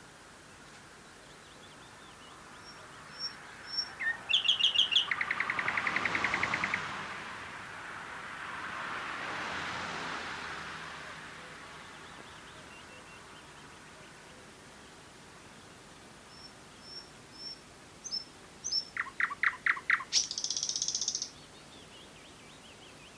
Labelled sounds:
Thrush Nightingale (Luscinia luscinia)
- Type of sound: song